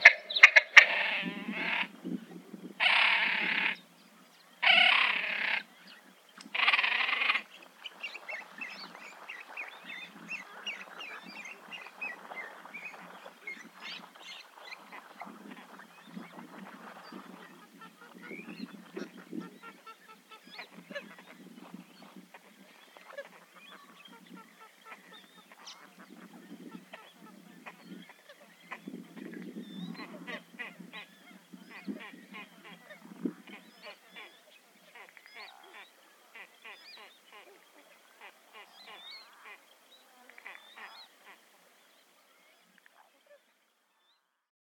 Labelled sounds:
Great Crested Grebe (Podiceps cristatus)
- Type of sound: call, frogs
- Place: City of Matlosana (near Hartbeesfontein), Southern DC, North West, South Africa
- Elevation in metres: 1400
- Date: 2022-04-06 08:30